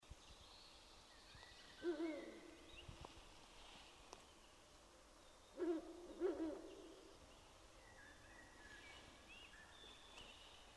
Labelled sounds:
Ural Owl (Strix uralensis)
- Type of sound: song
- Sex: male
- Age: adult
- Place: Madonas novads, Vidzeme, Latvia
- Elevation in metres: 100
- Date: 2020-06-24 22:30